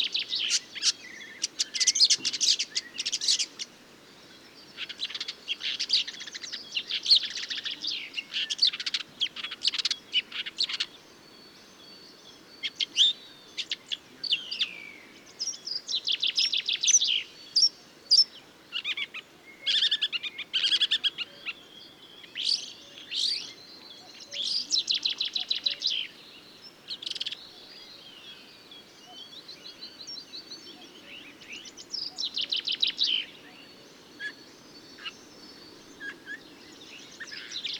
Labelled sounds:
Woodchat Shrike (Lanius senator)
- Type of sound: song